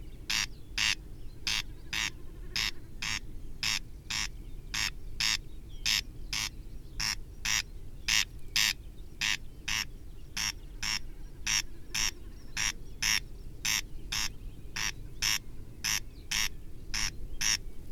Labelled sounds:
Corn Crake (Crex crex)
- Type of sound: song